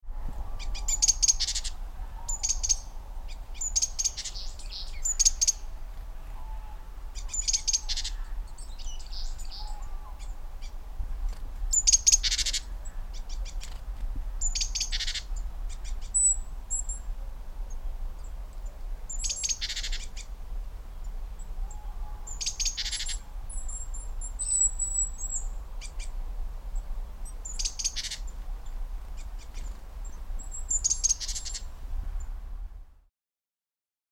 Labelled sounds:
Great Tit (Parus major)
- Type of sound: call
- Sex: male
- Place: Gmina Lipowiec Kościelny, mławski, mazowieckie, Poland
- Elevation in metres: 180
- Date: 2018-03-09 08:00
- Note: The same bird XC405255